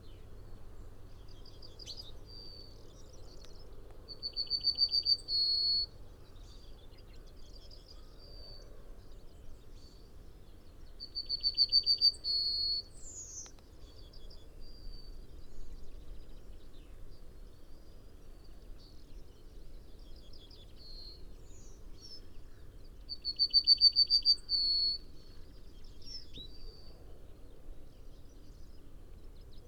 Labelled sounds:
Yellowhammer (Emberiza citrinella)
- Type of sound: song
- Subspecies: citrinella
- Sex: male
- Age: adult
- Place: Ryedale District, (near Helperthorpe), North Yorkshire, England, United Kingdom
- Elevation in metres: 90
- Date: 2020-03-09 06:11
- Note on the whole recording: Yellowhammer song ... parabolic with dpa 4060s to MixPre3 ... not filtered ... background noise